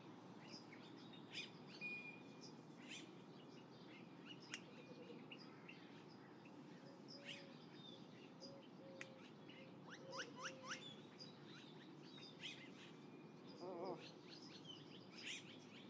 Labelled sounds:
Great-tailed Grackle (Quiscalus mexicanus)
- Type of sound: song